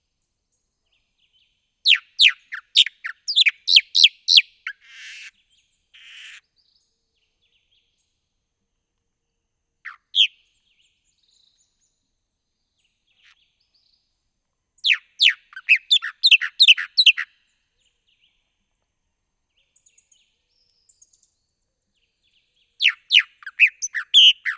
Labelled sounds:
Bahama Mockingbird (Mimus gundlachii)
- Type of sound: song